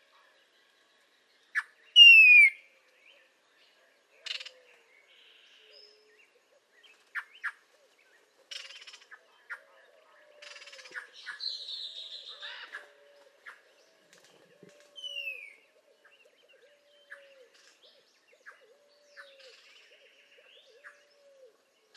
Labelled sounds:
Rufous-backed Thrush (Turdus rufopalliatus)
- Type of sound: alarm call